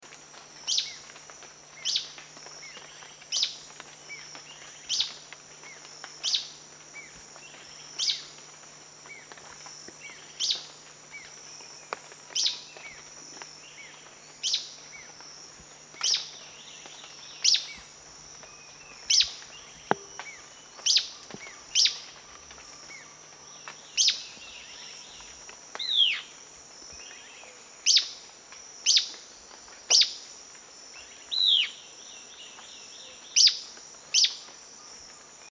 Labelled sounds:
Black-faced Antbird (Myrmoborus myotherinus)
- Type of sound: call
- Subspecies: ardesiacus
- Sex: male
- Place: Novo Airão, State of Amazonas, Brazil
- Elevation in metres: 70
- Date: 2019-08-08 07:00